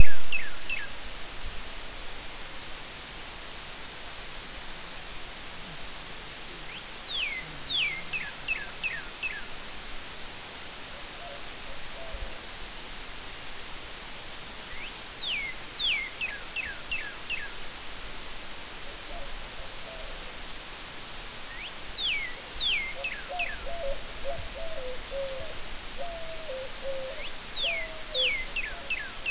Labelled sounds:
Northern Cardinal (Cardinalis cardinalis)
- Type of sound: song
- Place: Big Bend National Park, Brewster County, Texas, United States
- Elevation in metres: 550
- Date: 2016-06-01 11:25
- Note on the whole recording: Recording edits: normalized to -1.0 db. Removed narration